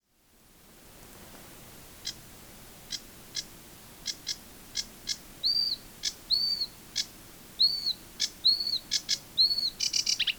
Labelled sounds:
Sedge Warbler (Acrocephalus schoenobaenus)
- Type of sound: song
- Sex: male
- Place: Clenchwarton Marsh, Terrington, Norfolk, United Kingdom
- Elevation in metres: 0
- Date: 2019-05-11 22:00